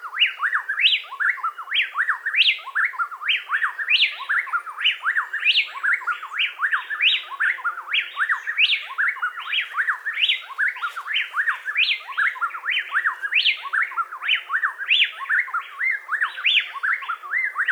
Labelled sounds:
Plain-tailed Wren (Pheugopedius euophrys)
- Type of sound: duet